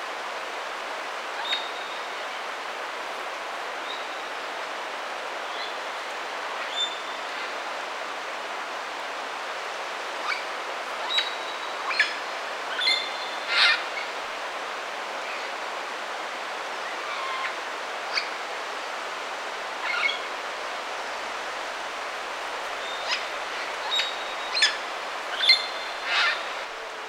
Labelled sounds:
Lilac-crowned Amazon (Amazona finschi)
- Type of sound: call